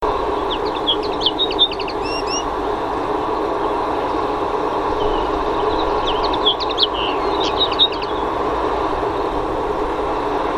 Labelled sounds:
Common Linnet (Linaria cannabina)
- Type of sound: song
- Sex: male
- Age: adult
- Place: Hoo Brook Kidderminster, United Kingdom
- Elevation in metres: 30
- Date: 2022-04-21 14:00